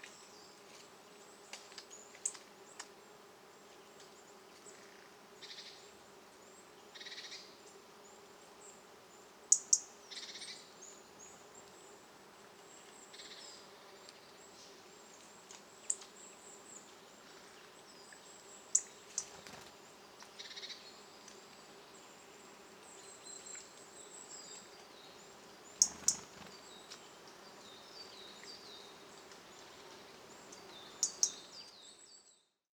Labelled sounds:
European Robin (Erithacus rubecula)
- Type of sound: call